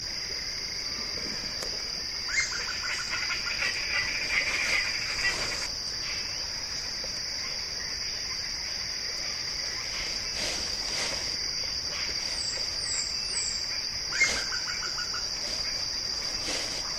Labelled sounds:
Kaempfer's Woodpecker (Celeus obrieni)
- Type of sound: song
- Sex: male
- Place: Varjão, Goiás, Brazil
- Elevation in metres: 600
- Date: 2013-11-03 07:00
- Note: O dia ainda escuro pela manhã chuvosa , macho e fêmea estavam se alimentando numa grade de tabocas que divide o campo aberto onde o gado vive. O macho ficou completamente assustado com a nossa presença e passou a vocalizar sem ser insultado pelo playback